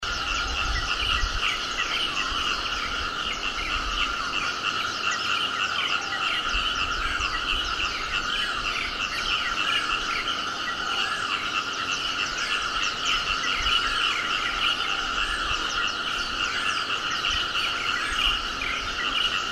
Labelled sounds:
Asian Koel (Eudynamys scolopaceus)
- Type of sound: song
- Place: Xindian District (near Taipei), New Taipei City, Taiwan
- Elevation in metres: 10
- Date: 2014-06-02 05:06